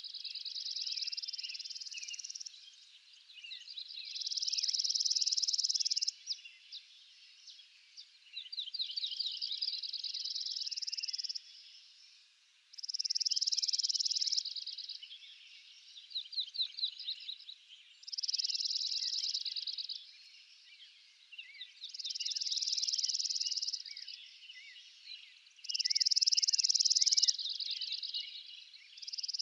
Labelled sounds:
Chipping Sparrow (Spizella passerina)
- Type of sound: song